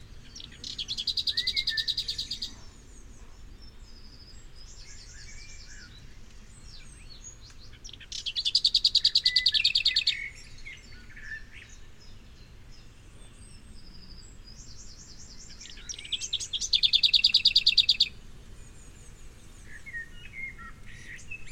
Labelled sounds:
Lesser Whitethroat (Curruca curruca)
- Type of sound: song
- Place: Asselkouter - Munte, Belgium
- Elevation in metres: 40
- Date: 2017-05-25 11:21
- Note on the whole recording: A rare bird in this area